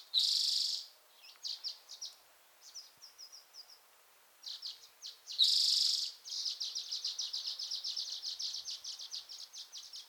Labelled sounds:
Spotted Towhee (Pipilo maculatus)
- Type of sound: song